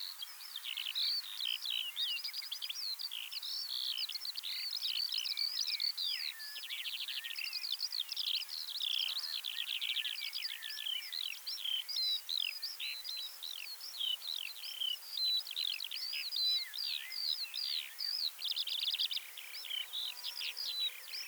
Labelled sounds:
Eurasian Skylark (Alauda arvensis)
- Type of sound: song